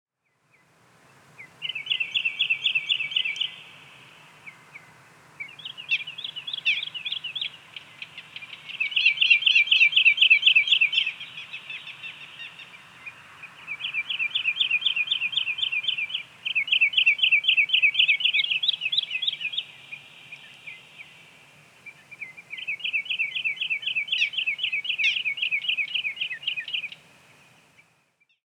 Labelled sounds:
Wood Sandpiper (Tringa glareola)
- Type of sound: song
- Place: Storsjödeltat, Ljungdalen Jämtland, Sweden
- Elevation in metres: 550
- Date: 2022-06-02 22:30